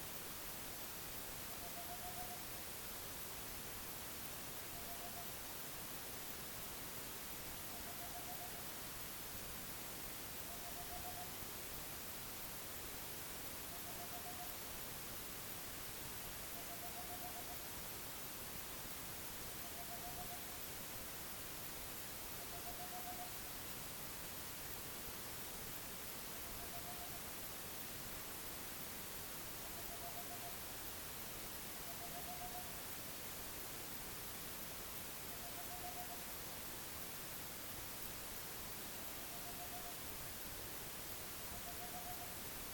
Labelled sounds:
Boreal Owl (Aegolius funereus)
- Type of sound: song